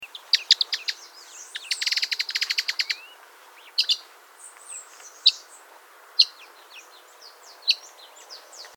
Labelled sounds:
Great Spinetail (Synallaxis hypochondriaca)
- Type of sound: call
- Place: NW of San Marcos, Cajamarca, Peru
- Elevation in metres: 2500
- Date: 2010-01-15 13:40